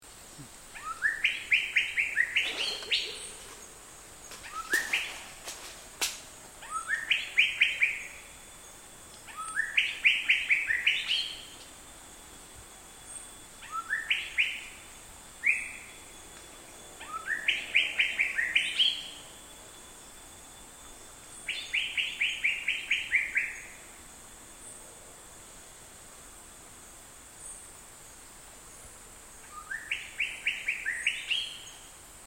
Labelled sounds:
Philippine Fairy-bluebird (Irena cyanogastra)
- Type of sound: song
- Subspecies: hoogstraali
- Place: Mindanao; Zamboanga, Cabo Negro, Philippines
- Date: 2009-12-09
- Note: Previously published on AVoCet as AV8105. Certainty: 100%. ID determined by: not specifically indicated; recordist normally sees birds recorded and indicates if any question. GPS: estimate